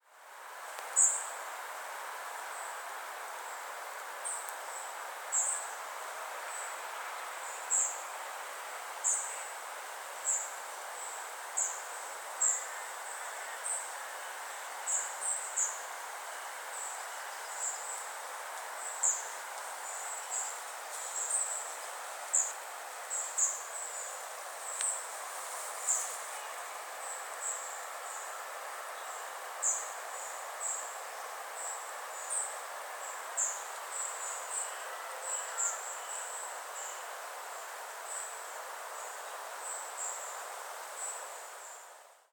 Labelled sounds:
Spotted Flycatcher (Muscicapa striata)
- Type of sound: call
- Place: CASALE MONFERRATO FS - Vittorio Veneto (near Casale Monferrato), Provincia di Alessandria, Piemonte, Italy
- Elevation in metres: 110
- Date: 2021-08-01 20:18